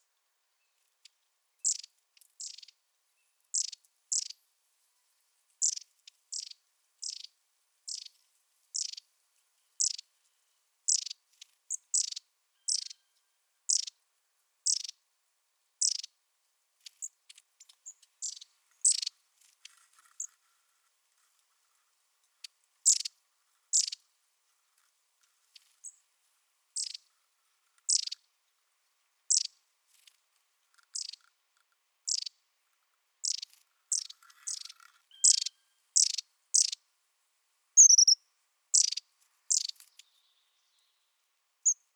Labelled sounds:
Long-tailed Tit (Aegithalos caudatus)